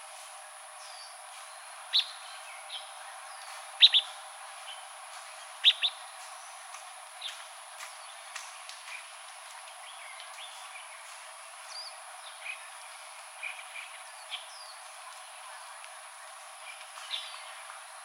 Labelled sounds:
Red-whiskered Bulbul (Pycnonotus jocosus)
- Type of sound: call